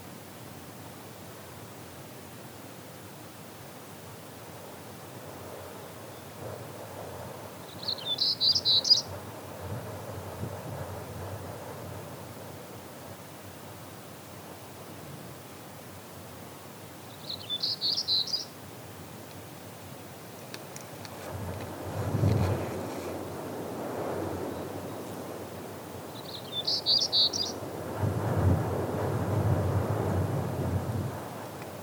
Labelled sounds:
Black-throated Grey Warbler (Setophaga nigrescens)
- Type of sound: song